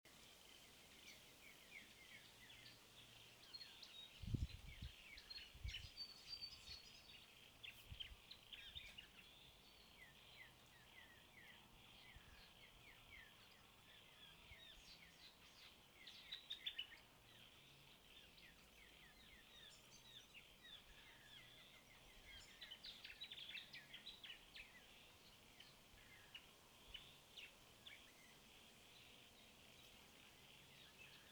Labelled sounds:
White-naped Honeyeater (Melithreptus lunatus)
- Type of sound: call, song
- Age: adult
- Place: Greenleigh, Queanbeyan–Palerang Regional Council, New South Wales, Australia
- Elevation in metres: 650
- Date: 2021-09-26 13:41
- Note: No filtering or modification on the recording. Mixed Flock with Caligavis chrysops was in Eucalyptus (mostly E. rossii) and Native Cypress in our yard, at least 3m above the ground at all times. Weather clear but windy. They appeared to be eating lerps off the Eucalypt leaves. Calls made while the birds were moving around in the foliage. Two calls - a high pitched "mew" call and a zit-zit call